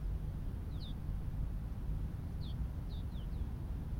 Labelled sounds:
Common Reed Bunting (Emberiza schoeniclus)
- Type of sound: flight call
- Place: Wellerlooi, Bergen, Limburg, Netherlands
- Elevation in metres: 30
- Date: 2021-10-29 08:14